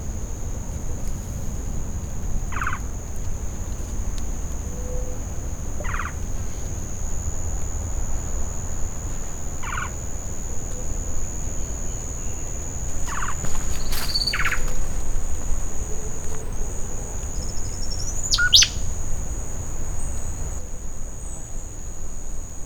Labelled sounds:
Bay Wren (Cantorchilus nigricapillus)
- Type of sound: song
- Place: Parque Nacional San Lorenzo, Colón Province, Panama
- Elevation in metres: 140
- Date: 2018-12-30 09:22